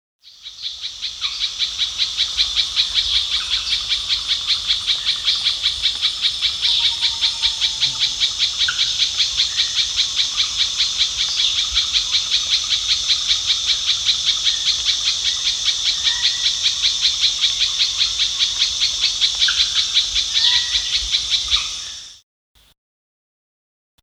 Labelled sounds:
Little Spiderhunter (Arachnothera longirostra)
- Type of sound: call
- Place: Malaysia Danum Valley, Sabah, Borneo, Malaysia
- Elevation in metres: 240